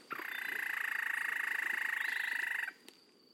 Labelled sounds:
Stiles's Tapaculo (Scytalopus stilesi)
- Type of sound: song
- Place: RNA Arrierito Antioqueño, Anorí, Antioquia, Colombia
- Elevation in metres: 1800
- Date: 2017-01-05 10:00